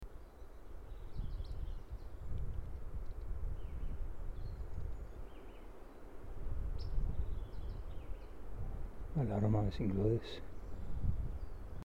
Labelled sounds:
Buff-winged Cinclodes (Cinclodes fuscus)
- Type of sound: alarm call
- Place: Río Guanacos (Vega Pérez), P.N. Los Glaciares, Santa Cruz, Argentina
- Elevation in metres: 900
- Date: 2018-12-17 00:00
- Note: López-Lanús (2019) Lenga Cinclodes. BLL508/38 (A)